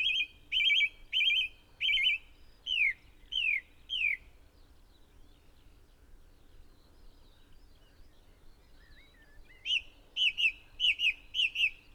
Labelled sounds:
Song Thrush (Turdus philomelos)
- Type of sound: song